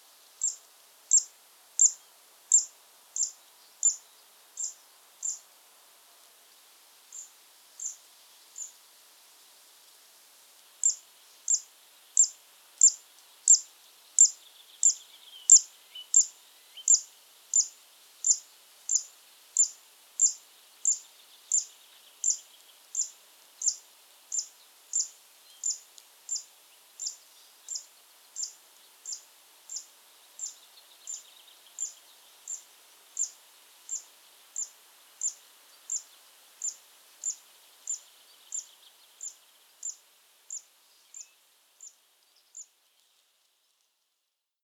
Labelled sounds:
Zitting Cisticola (Cisticola juncidis)
- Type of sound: song